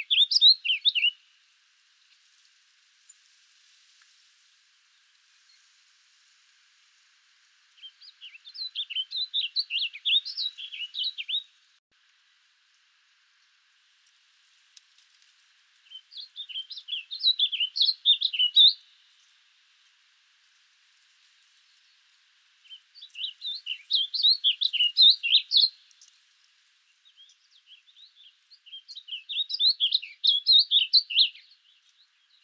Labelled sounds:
Warbling Vireo (Vireo gilvus)
- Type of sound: song